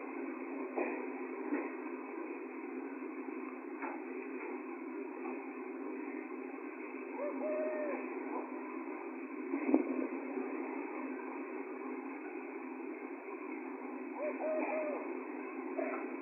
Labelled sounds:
Eurasian Collared Dove (Streptopelia decaocto)